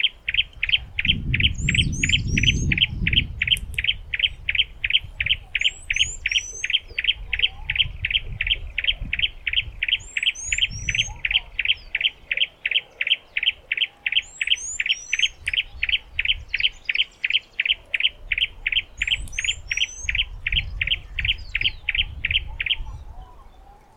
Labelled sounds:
Yellow-breasted Apalis (Apalis flavida)
- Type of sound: song